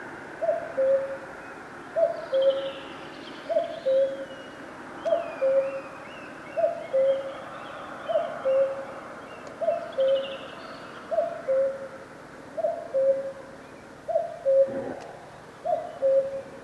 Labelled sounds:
Common Cuckoo (Cuculus canorus)
- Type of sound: song
- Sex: male
- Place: Alstahaug, Nordland, Norway
- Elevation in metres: 0
- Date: 2018-06-10 17:30